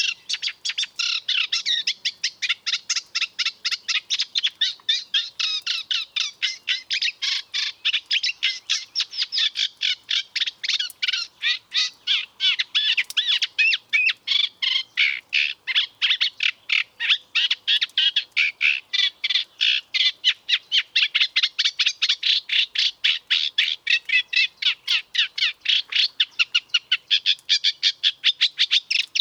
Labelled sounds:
Eurasian Reed Warbler (Acrocephalus scirpaceus)
- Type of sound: song